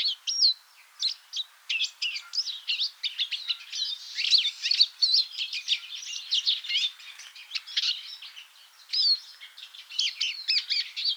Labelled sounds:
Eurasian Siskin (Spinus spinus)